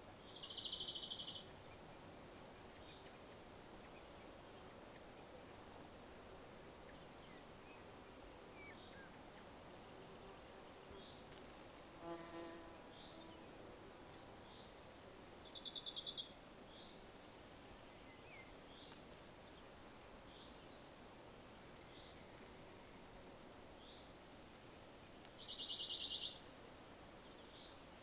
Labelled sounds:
Rock Bunting (Emberiza cia)
- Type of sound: call